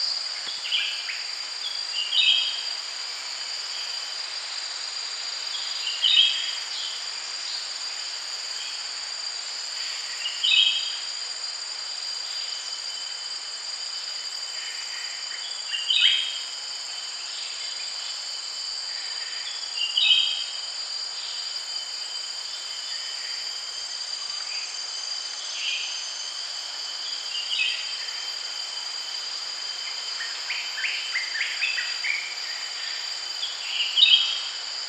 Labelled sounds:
Blue-winged Leafbird (Chloropsis moluccensis)
- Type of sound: song
- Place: Central Catchment Nature Reserve, Singapore
- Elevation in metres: 40
- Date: 2020-06-30 09:36
- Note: Recorded at the same area as the other recording by me on the same day taken 1.5 hours apart. Might be the same individual?